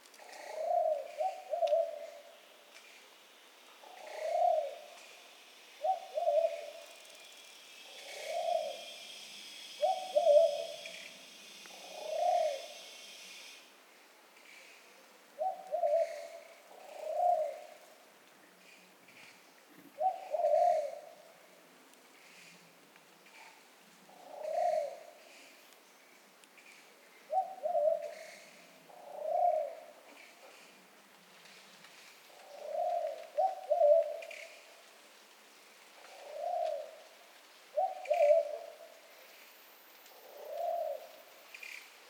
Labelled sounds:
Plumbeous Pigeon (Patagioenas plumbea)